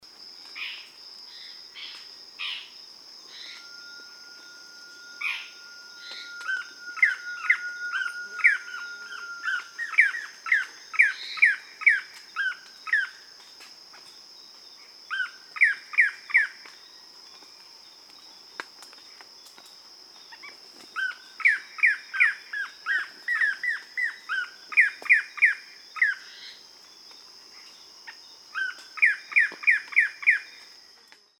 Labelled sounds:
Blackish Antbird (Cercomacroides nigrescens)
- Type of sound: call, female song
- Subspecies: ochrogyna
- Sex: male
- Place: Serra dos Carajás. Road to Salobo, Brazil
- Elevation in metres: 660
- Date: 2002-01-29 09:27